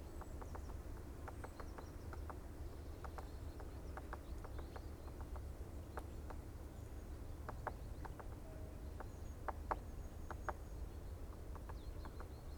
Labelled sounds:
White-backed Woodpecker (Dendrocopos leucotos)
- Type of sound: aft knock on willow